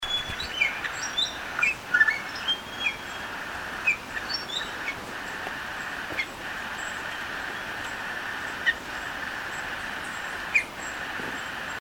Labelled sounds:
Red-bellied Grackle (Hypopyrrhus pyrohypogaster)
- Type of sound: song
- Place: Reserva La Romera, Sabaneta, Antioquia, Colombia
- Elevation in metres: 1700
- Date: 2012-08-14 09:11